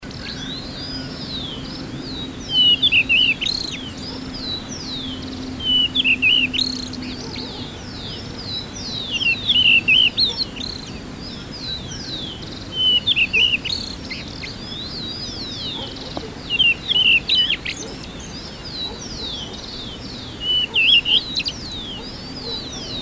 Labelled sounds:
Chiguanco Thrush (Turdus chiguanco)
- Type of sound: song
- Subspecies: anthracinus
- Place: Cochabamba: Monte Puncu, 90 km ESE Cochabamba, Bolivia
- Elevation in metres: 2650
- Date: 2023-01-18 05:36